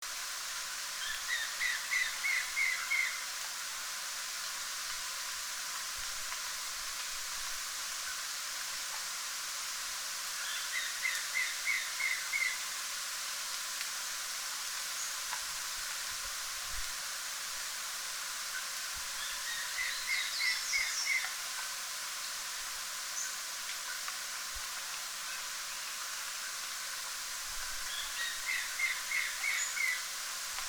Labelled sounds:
White-bearded Antshrike (Biatas nigropectus)
- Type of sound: song, poss. immature song
- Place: São Miguel Arcanjo, São Paulo, Brazil
- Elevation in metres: 800
- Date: 2017-10-24 07:00
- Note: FCF2349 - Fonoteca Casa da Floresta